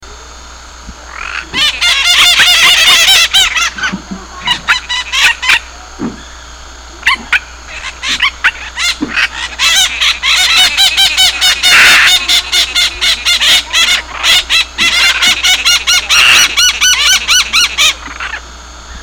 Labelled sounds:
White-eyed Parakeet (Psittacara leucophthalmus)
- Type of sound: call
- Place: Canaã dos Carajás, Canaã dos Carajás, Pará, Brazil
- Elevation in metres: 240
- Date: 2015-02-01 08:00